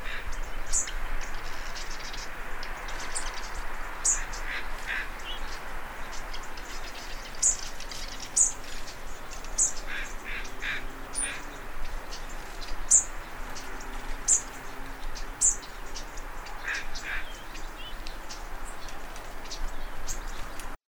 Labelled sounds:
American Bushtit (Psaltriparus minimus)
- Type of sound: call